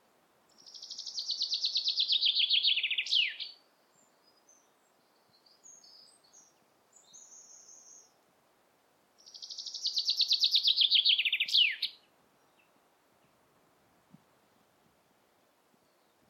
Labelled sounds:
Common Chaffinch (Fringilla coelebs)
- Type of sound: song
- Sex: male
- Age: adult
- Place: Gmina Nawojowa (near Złotne), nowosądecki, Małopolskie, Poland
- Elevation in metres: 600
- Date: 2022-06-04 20:30